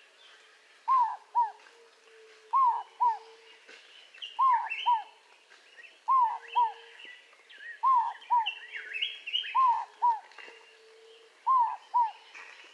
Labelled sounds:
Inca Dove (Columbina inca)
- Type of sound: song